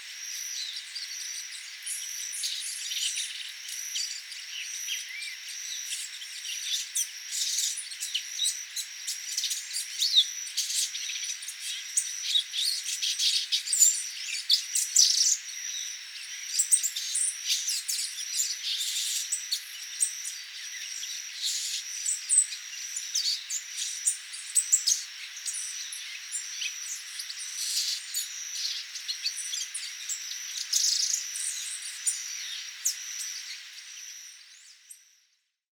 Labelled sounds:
Violaceous Euphonia (Euphonia violacea)
- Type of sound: song